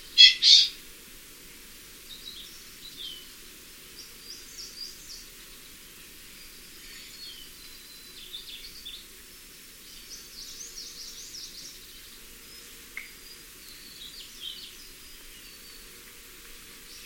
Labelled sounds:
Golden Pheasant (Chrysolophus pictus)
- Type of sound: call